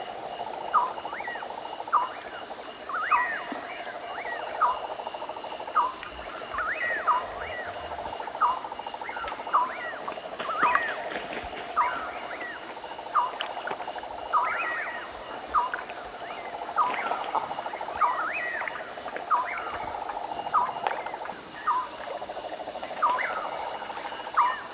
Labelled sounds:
Band-tailed Nighthawk (Nyctiprogne leucopyga)